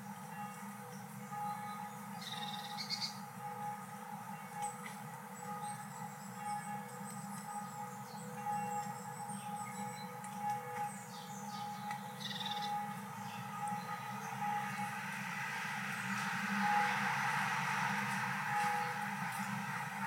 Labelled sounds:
Great Tit (Parus major)